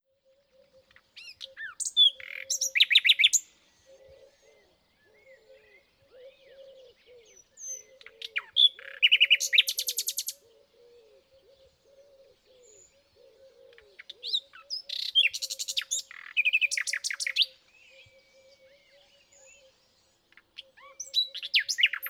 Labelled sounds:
Common Nightingale (Luscinia megarhynchos)
- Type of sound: song
- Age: adult
- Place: La Ramajería (near Guadramiro), Salamanca, Castilla y León, Spain
- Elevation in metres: 750
- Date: 2023-06-13 9:00